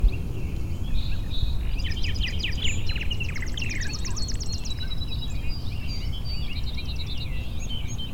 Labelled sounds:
Purple Martin (Progne subis)
- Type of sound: song
- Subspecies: subis
- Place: Croton Point Park, Croton-on-Hudson, Westchester County, New York, United States
- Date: 2018-05-16 10:00
- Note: Song near the Martin house. Small colony has bred here for a few years at least